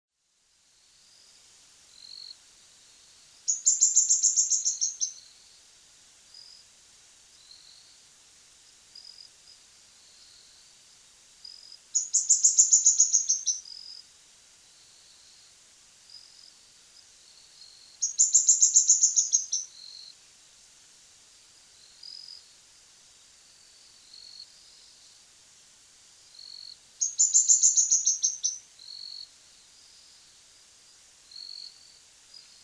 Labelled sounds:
Streaked Xenops (Xenops rutilans)
- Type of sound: Song
- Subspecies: connectens
- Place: Serrania de Acambuco, Tartagal, Salta, Argentina
- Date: 2005-03-23